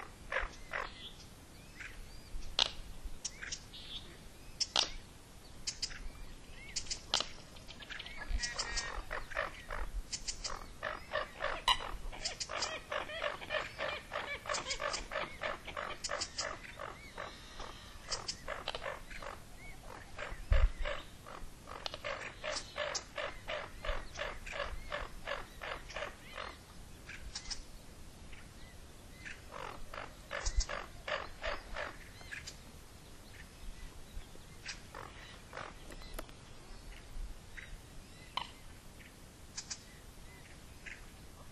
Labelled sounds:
Lesser Scaup (Aythya affinis)
- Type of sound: call